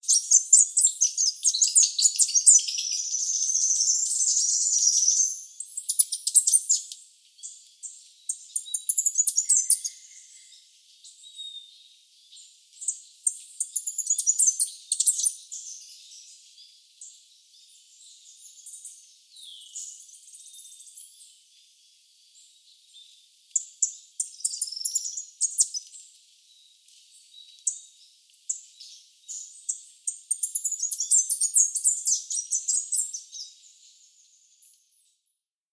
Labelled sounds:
Three-striped Warbler (Basileuterus tristriatus)
- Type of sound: call
- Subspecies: daedalus
- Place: Mindo, Pichincha, Ecuador
- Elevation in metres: 1200
- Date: 2015-02-02 10:00